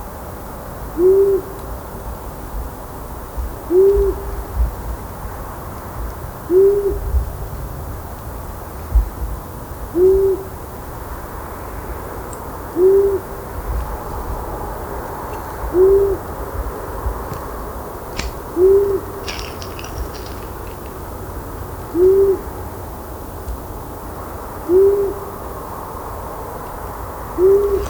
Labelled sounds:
Long-eared Owl (Asio otus)
- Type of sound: song